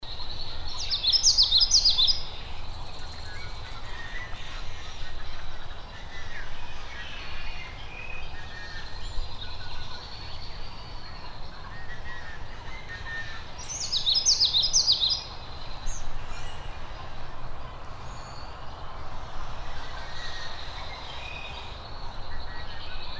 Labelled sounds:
Common Yellowthroat (Geothlypis trichas)
- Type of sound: song
- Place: Teller Farms, Boulder County, Colorado, United States
- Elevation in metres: 1600
- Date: 2015-05-31 07:38
- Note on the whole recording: Loud, natural song from bird slicing through lakeside russian olives